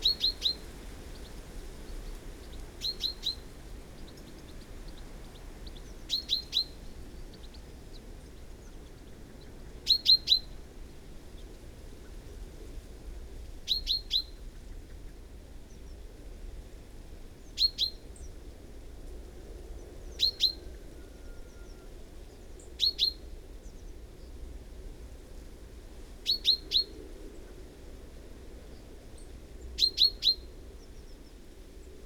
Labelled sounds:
Common Chaffinch (Fringilla coelebs)
- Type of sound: call